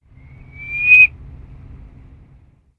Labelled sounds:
Terek Sandpiper (Xenus cinereus)
- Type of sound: call
- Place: Al-Jahra, Al Jahra, Kuwait
- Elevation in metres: 0
- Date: 2008-04-06 07:00